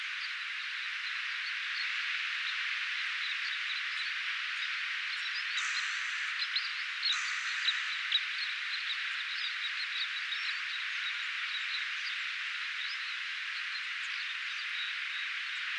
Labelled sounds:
Red Crossbill (Loxia curvirostra)
- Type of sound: call
- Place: Baikal Ringing Station, Tankhoy, Irkutsk, Russian Federation
- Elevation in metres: 440
- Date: 2018-05-18 05:49